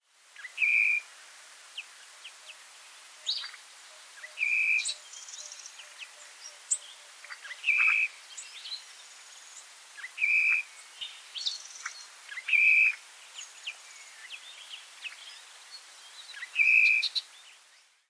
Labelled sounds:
Golden-breasted Bunting (Emberiza flaviventris)
- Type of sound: call
- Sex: male
- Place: Kowie River valley, Bathurst District, Eastern Cape, South Africa
- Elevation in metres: 90
- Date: 2022-04-06 08:04
- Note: Calling from a low bush in valley bush near a river